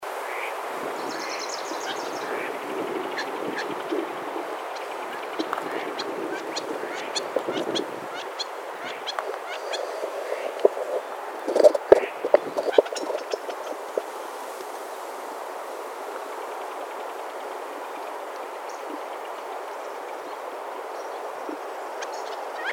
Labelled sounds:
Gambel's Quail (Callipepla gambelii)
- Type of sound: alarm call, call
- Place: Portal, Cochise County, Arizona, United States
- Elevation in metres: 1500
- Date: 2014-08-23 06:00
- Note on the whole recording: Natural alarm and clucking calls from unseen birds in open desert thorn-scrub